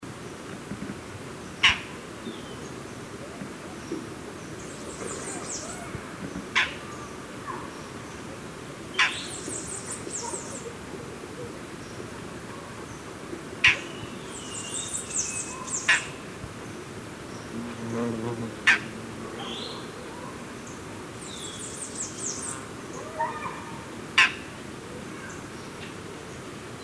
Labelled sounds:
Lineated Foliage-gleaner (Syndactyla subalaris)
- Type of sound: call
- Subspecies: mentalis
- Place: Zamora-Chinchipe: Chinapinza at 1700 m, Ecuador
- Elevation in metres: 1700
- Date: 1990-09-19